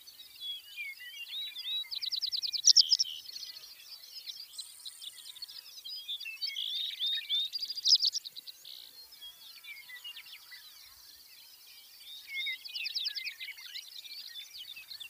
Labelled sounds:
Horned Lark (Eremophila alpestris)